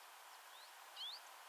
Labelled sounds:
Common Rosefinch (Carpodacus erythrinus)
- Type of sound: call
- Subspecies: grebnitskii
- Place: Baikal Ringing Station, Tankhoy, Irkutsk, Russian Federation
- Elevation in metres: 440
- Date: 2018-05-23 06:56